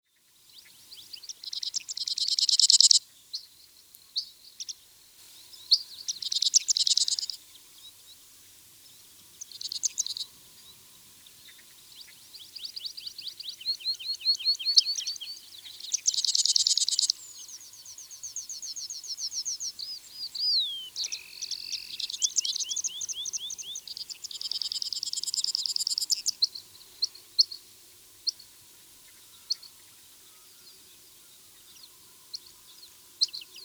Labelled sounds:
Pechora Pipit (Anthus gustavi)
- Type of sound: song
- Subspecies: gustavi
- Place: Ugolnye Kopi, Anadyrskiy rayon, Chukotskiy, Russian Federation
- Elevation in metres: 20
- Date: 2017-06-07 08:30
- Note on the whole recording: Wet tundra west of the ruin of military town at Kopi city